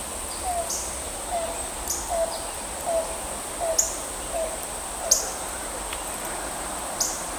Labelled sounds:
Yellow-billed Cuckoo (Coccyzus americanus)
- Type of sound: call
- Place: Hassayampa River Preserve, Wickenburg, Maricopa County, Arizona, United States
- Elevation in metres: 600
- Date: 2017-08-22 17:30